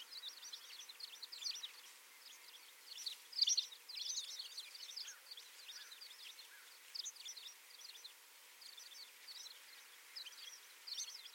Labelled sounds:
American Tree Sparrow (Spizelloides arborea)